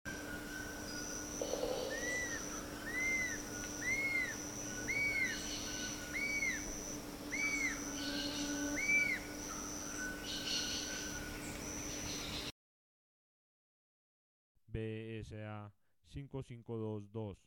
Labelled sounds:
Bronzy Jacamar (Galbula leucogastra)